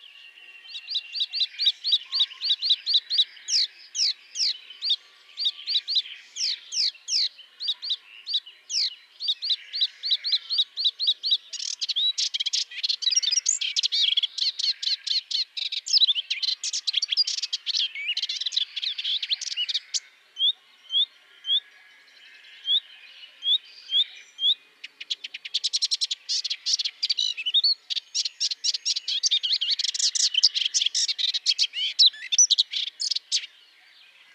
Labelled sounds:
Melodious Warbler (Hippolais polyglotta)
- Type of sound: song